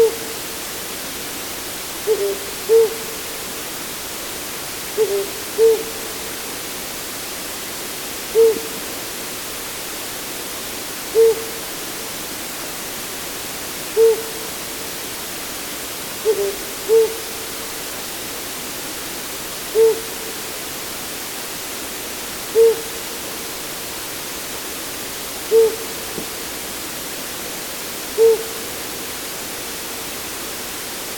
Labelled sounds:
Flammulated Owl (Psiloscops flammeolus)
- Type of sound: song